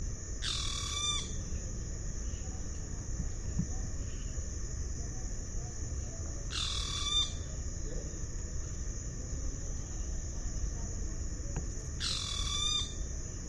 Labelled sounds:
Boat-billed Flycatcher (Megarynchus pitangua)
- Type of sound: call
- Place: Cosoleacaque, Veracruz, Mexico
- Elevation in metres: 10
- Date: 2016-08-18 07:30